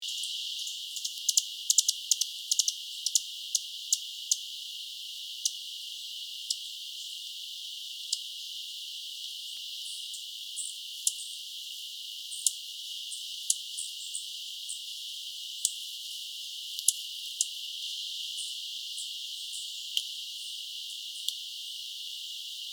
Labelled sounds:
Gorgeted Woodstar (Chaetocercus heliodor)
- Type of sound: call
- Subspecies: cleavesi
- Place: Guango Lodge, Napo, Ecuador
- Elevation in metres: 2600
- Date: 2008-01-11 16:00
- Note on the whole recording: calls from a male constantly visiting and perching low near a feeder; it would often give these calls as it fed and as it flew from the feeder to various perches. River and road noise filtered out